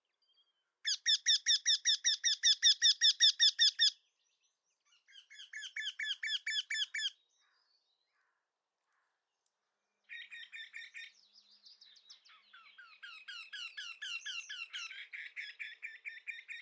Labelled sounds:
Eurasian Wryneck (Jynx torquilla)